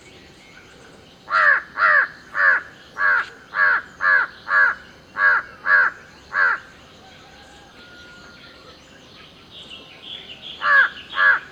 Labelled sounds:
Large-billed Crow (Corvus macrorhynchos)
- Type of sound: call